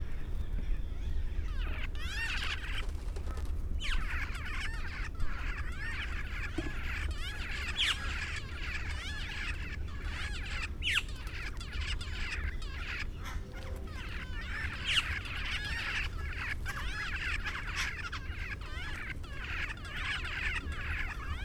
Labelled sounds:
Black-faced Cuckooshrike (Coracina novaehollandiae)
- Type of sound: song
- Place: Banks Street Reserve (near Alderley), Brisbane City, Queensland, Australia
- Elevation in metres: 20
- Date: 2023-11-16 08:30
- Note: This was a group of 5 or 6 birds flying around several tree tops and calling